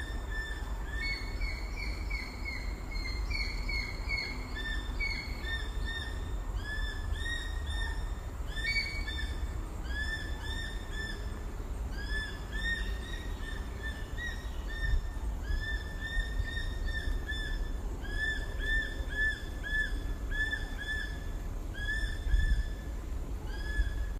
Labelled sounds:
Changeable Hawk-Eagle (Nisaetus cirrhatus)
- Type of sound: song